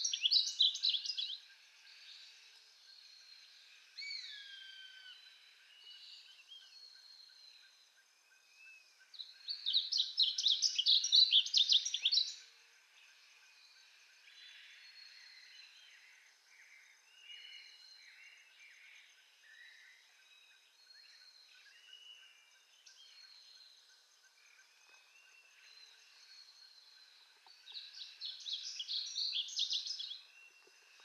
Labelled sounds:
Varied Bunting (Passerina versicolor)
- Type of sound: song